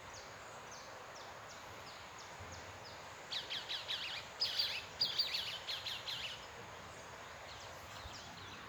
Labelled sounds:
Rusty-margined Flycatcher (Myiozetetes cayanensis)
- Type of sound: song, subsong
- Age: adult
- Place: Parque de Multicentro, Cali, Valle del Cauca, Colombia
- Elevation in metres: 1000
- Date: 2020-04-10 08:00
- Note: One individual in the canopy. Recorded with Samsung A7, original in wav format, not modified